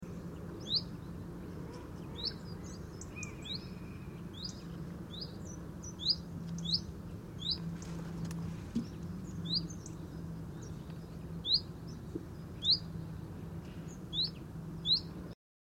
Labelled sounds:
Common Chiffchaff (Phylloscopus collybita)
- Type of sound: alarm call
- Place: Versailleux, Ain, Auvergne-Rhône-Alpes, France
- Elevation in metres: 280
- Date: 2018-11-03 17:00